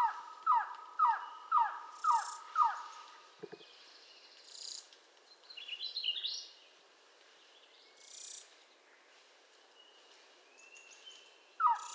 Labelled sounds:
Mountain Trogon (Trogon mexicanus)
- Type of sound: song